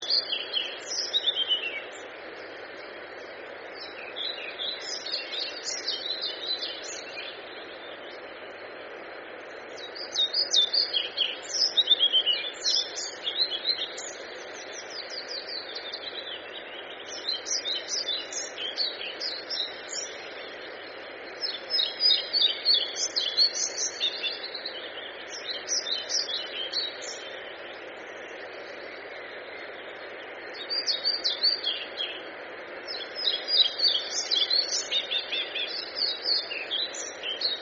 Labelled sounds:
European Pied Flycatcher (Ficedula hypoleuca)
- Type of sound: song
- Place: Straumsbukta SNI, Norway
- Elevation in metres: 10
- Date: 2013-05-29 02:30
- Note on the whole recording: All night recording, 48Kbs due to size Telinga LS10 Zoom H4n